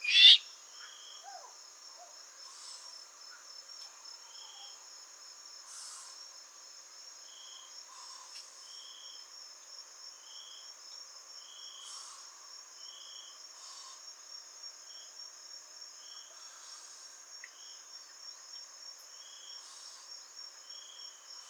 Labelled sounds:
Brown Fish Owl (Ketupa zeylonensis)
- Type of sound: begging call